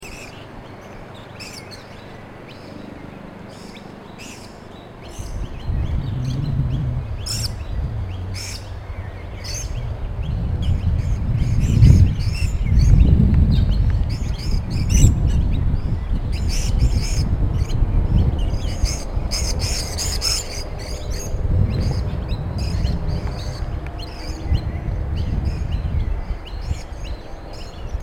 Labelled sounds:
Purple-crowned Lorikeet (Parvipsitta porphyrocephala)
- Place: Strathmore, Moonee Valley City, Victoria, Australia
- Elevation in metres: 40
- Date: 2020-11-22 09:00
- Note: A flock of birds feeding in eucalypts beside Moonee Ponds Creek